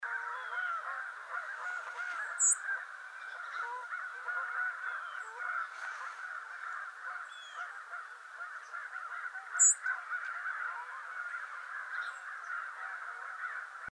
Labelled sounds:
Song Sparrow (Melospiza melodia)
- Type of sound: call
- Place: Oxford, Lafayette County, Mississippi, United States
- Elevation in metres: 90
- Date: 2015-11-19 09:00
- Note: Natural sound. State waterfowl refuge along the margins of USACE flood control reservoir. Strip along the lake margins ~1km wide of moist soil grassland with mix of forbs, native warm season grasses (Andropogon, Schyzachyrium, Eragrostis, Aristida, etc.), and some sparse woody vegetation (Cephalanthus, Quercus saplings, etc.) bounded by oak hickory forest and, in places, pine plantation. Three or four shallow waterfowl impoundments partially flooded in the winter. Edited in Adobe Audition. Butterworth high-pass filter, order 3, cutoff frequency 1.2kHz Fostex FR-2 digital recorder with Sennheiser microphone and Telinga pro 22" parabolic reflector